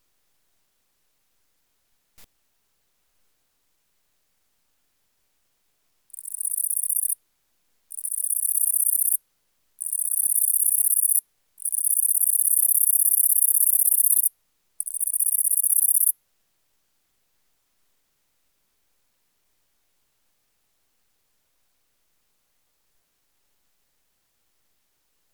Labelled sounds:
Tenerife Green Bush-cricket (Calliphona koenigi)
- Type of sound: calling song